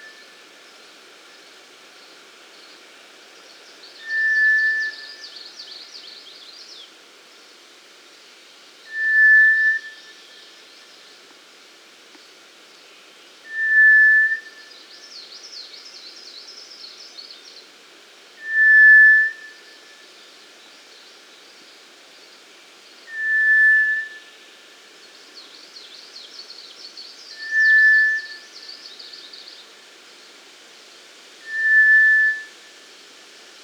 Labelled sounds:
White's Thrush (Zoothera aurea)
- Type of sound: song